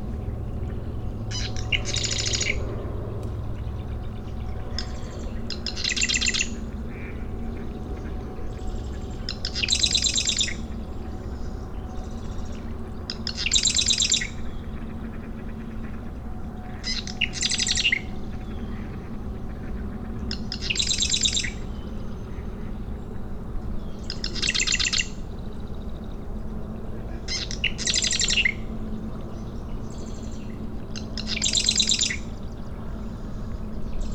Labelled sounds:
Marsh Wren (Cistothorus palustris)